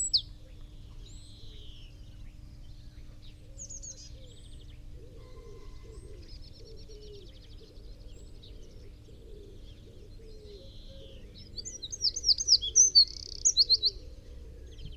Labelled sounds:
Eurasian Wren (Troglodytes troglodytes)
- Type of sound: song